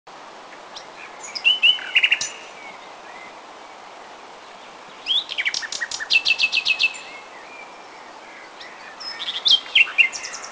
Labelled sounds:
Common Nightingale (Luscinia megarhynchos)
- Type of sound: song
- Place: Viersel, Antwerp, Flanders, Belgium
- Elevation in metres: 10
- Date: 2010-05-15 08:00